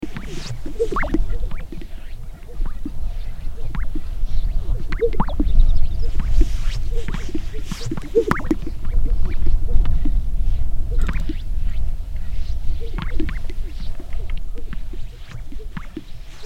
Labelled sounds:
Sage Grouse (Centrocercus urophasianus)
- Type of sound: song
- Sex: male
- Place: Grouse lek, Jackson County, Colorado, United States
- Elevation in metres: 2600
- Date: 2015-04-25 06:19